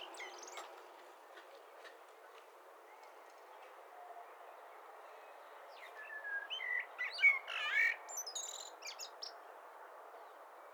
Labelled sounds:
Common Blackbird (Turdus merula)
- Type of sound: song